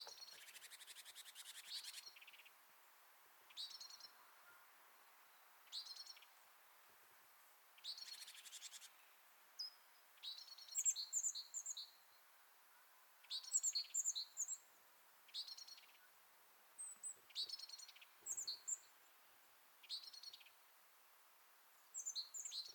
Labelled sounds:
Great Tit (Parus major)
- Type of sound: call
- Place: Groningen, Groningen, Groningen, Netherlands
- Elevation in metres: 0
- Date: 2023-02-19 13:00